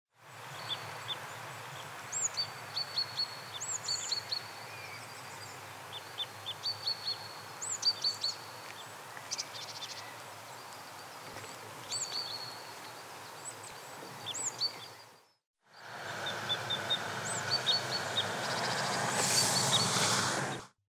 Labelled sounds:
Parrot Crossbill (Loxia pytyopsittacus)
- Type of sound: flight call
- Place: Söderfors area, Sweden
- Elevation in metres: 50
- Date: 2012-03-24 09:00
- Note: Two cuts